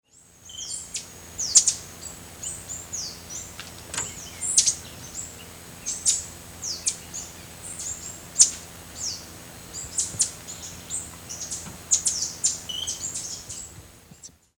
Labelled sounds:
Tawny-crested Tanager (Tachyphonus delatrii)
- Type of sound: call
- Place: Esmeraldas: 23 road km NNW Alto Tambo, 2 km N main road, Ecuador
- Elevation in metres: 250
- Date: 2002-02-15